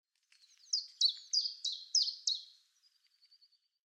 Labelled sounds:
Iberian Chiffchaff (Phylloscopus ibericus)
- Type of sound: imitation, song, subsong, mimicry of the common chiffchaff
- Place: Déhès Woods (near Le Haillan), Gironde, Nouvelle-Aquitaine, France
- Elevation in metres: 20
- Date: 2021-03-27 12:30